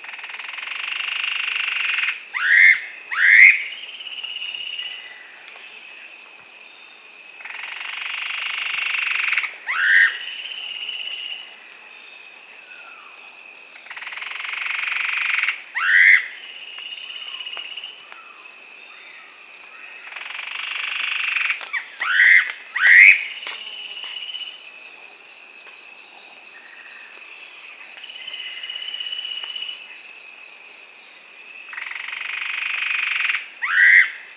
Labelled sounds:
Cryptic Treehunter (Cichlocolaptes mazarbarnetti)
- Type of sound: dawn song